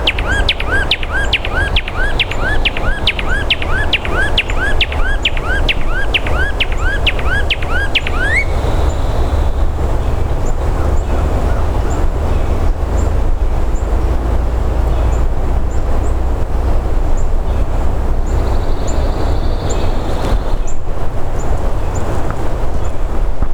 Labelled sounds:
Northern Cardinal (Cardinalis cardinalis)